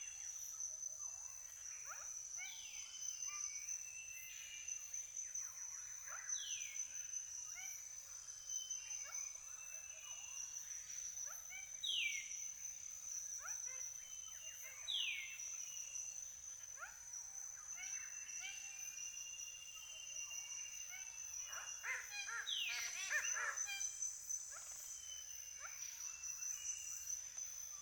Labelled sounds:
Red Bird-of-paradise (Paradisaea rubra)
- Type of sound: song